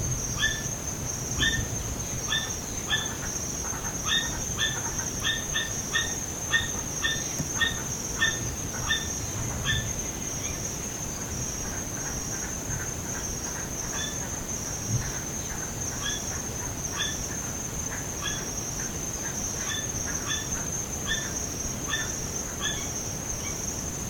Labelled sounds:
Chaco Chachalaca (Ortalis canicollis)
- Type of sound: alarm call, call
- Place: Pilcomayo, Formosa, Argentina
- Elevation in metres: 80
- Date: 2018-04-19 10:30